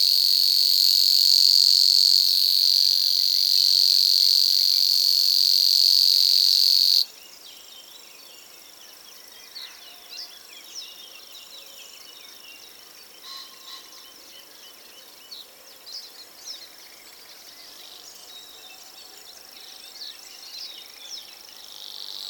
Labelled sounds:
Savi's Warbler (Locustella luscinioides)